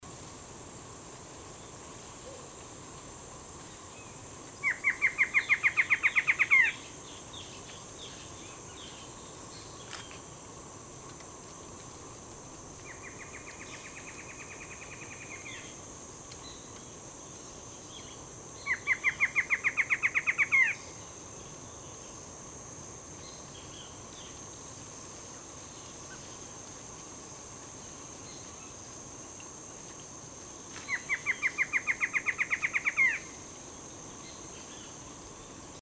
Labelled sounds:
Black-hooded Antshrike (Thamnophilus bridgesi)
- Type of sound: call
- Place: Las Lajas Beach, Chiriqui, Panama
- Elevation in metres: 5
- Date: 2011-06-25
- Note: Male in foreground, and female